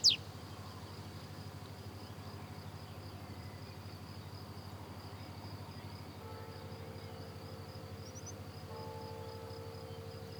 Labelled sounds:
Tree Pipit (Anthus trivialis)
- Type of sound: song